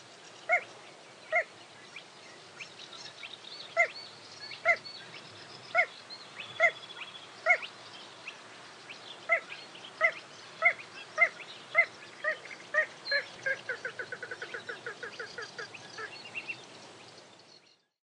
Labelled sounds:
Little Crake (Zapornia parva)
- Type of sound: song